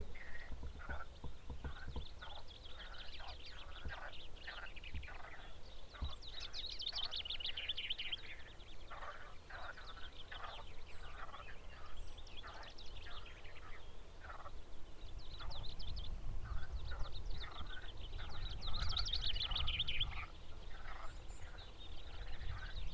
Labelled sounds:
Common Chaffinch (Fringilla coelebs)
- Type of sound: call, song
- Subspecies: moreletti
- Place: Pau Velho, Praia da Vitória, Azores, Portugal
- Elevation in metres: 440
- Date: 2023-04-05 09:12